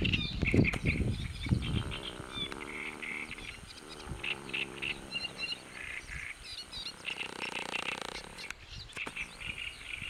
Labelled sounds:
Great Reed Warbler (Acrocephalus arundinaceus)
- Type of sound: song